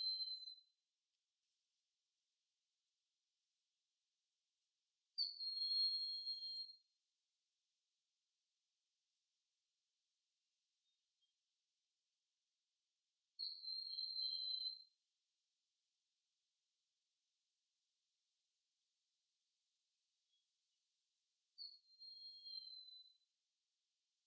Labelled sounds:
Broad-winged Hawk (Buteo platypterus)
- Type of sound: call